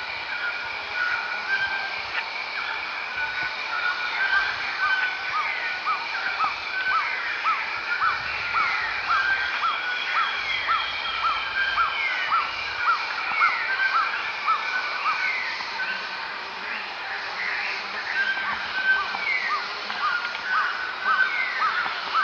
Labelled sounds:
Amazonian Trogon (Trogon ramonianus)
- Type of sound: song